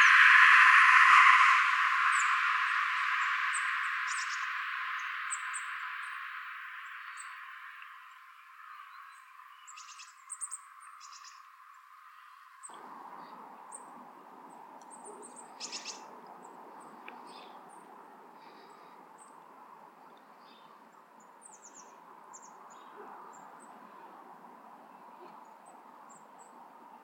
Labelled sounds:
Eurasian Blue Tit (Cyanistes caeruleus)
- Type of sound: call